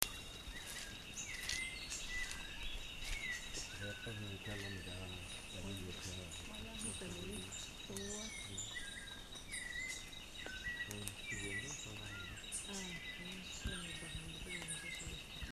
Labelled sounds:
White-necked Thrush (Turdus albicollis)
- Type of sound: song
- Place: Urpuma, Sandillani, PNN Cotapata, La Paz, Bolivia
- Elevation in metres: 1950
- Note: Former mystery 1163